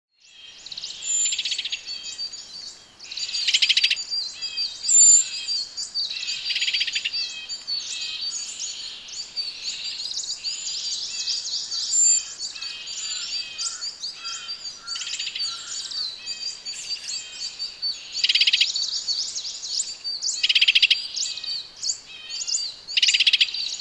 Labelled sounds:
Rusty-tailed Flycatcher (Ficedula ruficauda)
- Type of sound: call
- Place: Yusmarg, Jammu and Kashmir, India
- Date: 2019-06-26 6:05